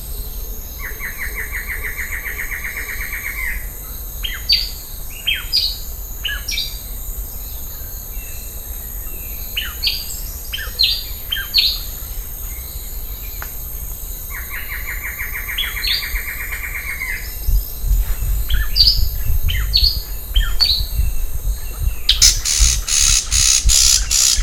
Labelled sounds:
Riverside Wren (Cantorchilus semibadius)
- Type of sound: song